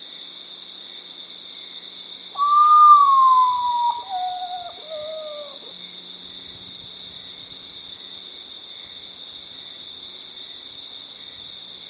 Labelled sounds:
Common Potoo (Nyctibius griseus)
- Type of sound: song
- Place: Parque Estadual Lago Azul, Campo Mourão, Paraná, Brazil
- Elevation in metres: 650
- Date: 2020-11-05 01:00